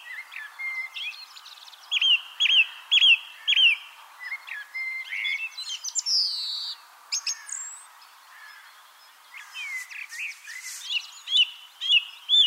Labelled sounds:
Song Thrush (Turdus philomelos)
- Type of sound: song